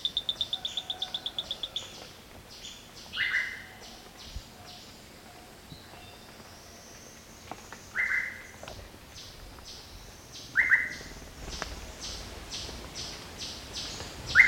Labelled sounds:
Schwartz's Antthrush (Chamaeza turdina)
- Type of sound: call